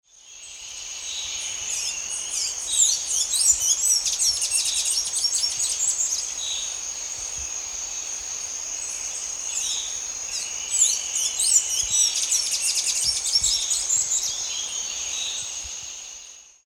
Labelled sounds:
Blue-grey Tanager (Thraupis episcopus)
- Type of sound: song
- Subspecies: quaesita
- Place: Esmeraldas: Playa de Oro, village and vicinity, Río Santiago, Ecuador
- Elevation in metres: 60